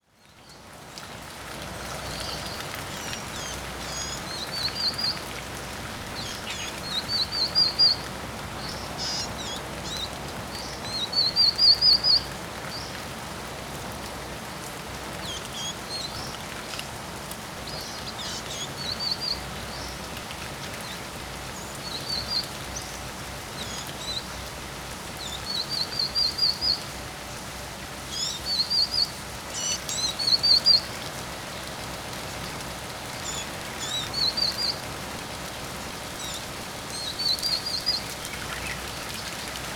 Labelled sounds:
Vinous-throated Parrotbill (Sinosuthora webbiana)
- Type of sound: begging call, subsong
- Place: Changfeng Park, Shanghai, China
- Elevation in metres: 0
- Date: 2023-07-07 16:22